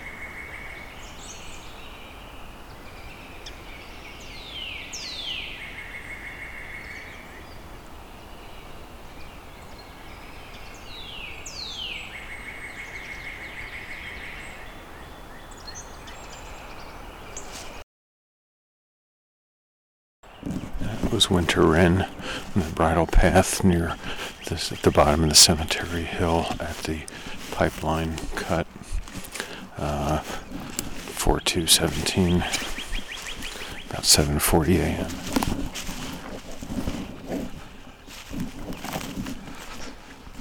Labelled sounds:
Winter Wren (Troglodytes hiemalis)